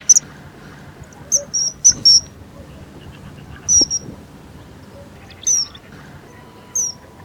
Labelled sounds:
Common Kingfisher (Alcedo atthis)
- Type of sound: flight call
- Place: Diaccia Botrona marsh, Castiglione della Pescaia, Italy
- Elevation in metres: 0
- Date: 2006-10-28 06:00